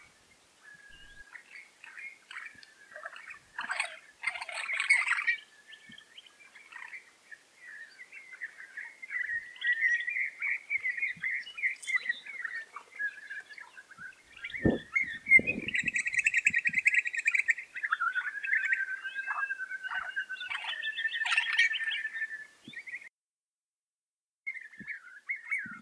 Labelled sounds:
Spiny-cheeked Honeyeater (Acanthagenys rufogularis)